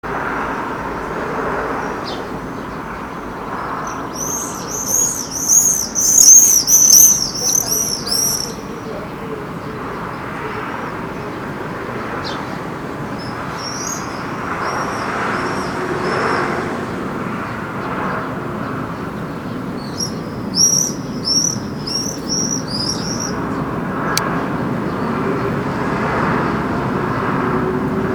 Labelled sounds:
Common Swift (Apus apus)
- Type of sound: call
- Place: Cheboksary, gorod Cheboksary, Chuvashskaya Respublika, Russian Federation
- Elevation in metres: 70
- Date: 2015-06-04 07:00